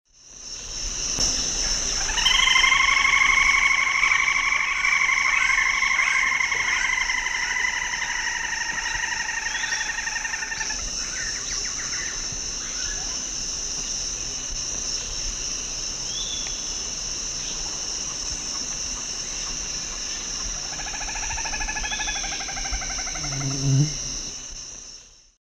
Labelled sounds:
Black-banded Crake (Laterallus fasciatus)
- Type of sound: duet
- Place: Napo: 'Jatun Sacha Biological Station' area, right bank of Río Napo, Ecuador
- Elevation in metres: 350